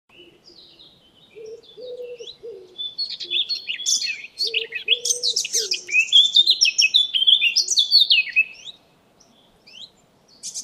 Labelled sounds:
Eurasian Blackcap (Sylvia atricapilla)
- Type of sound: song
- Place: Premsdorf (near Tauche), Brandenburg, Germany
- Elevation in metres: 70
- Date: 2019-04-27 05:43